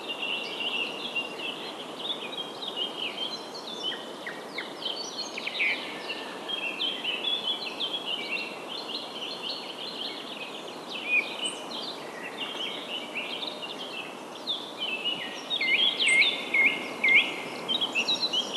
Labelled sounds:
Song Thrush (Turdus philomelos)
- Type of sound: song